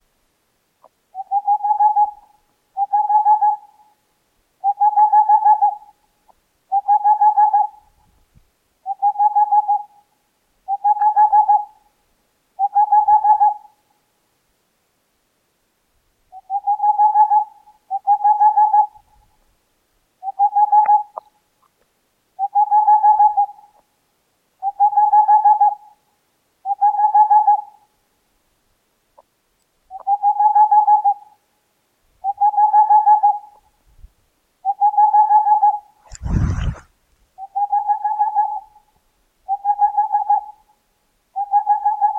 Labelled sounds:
Boreal Owl (Aegolius funereus)
- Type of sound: song
- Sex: male
- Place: Stolowe Mts. National Park (near Kudowa-Zdrój), Kłodzko County, Lower Silesian Voivodeship, Poland
- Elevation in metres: 750
- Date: 2014-05-05 20:30